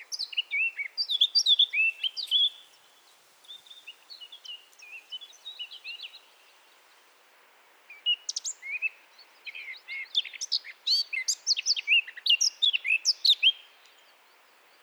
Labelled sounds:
Eurasian Blackcap (Sylvia atricapilla)
- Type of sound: song